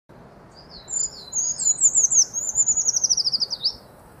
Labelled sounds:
Eurasian Treecreeper (Certhia familiaris)
- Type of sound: song
- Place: Dahme-Spreewald (near Königs Wusterhausen), Brandenburg, Germany
- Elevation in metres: 40
- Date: 2019-02-16 08:36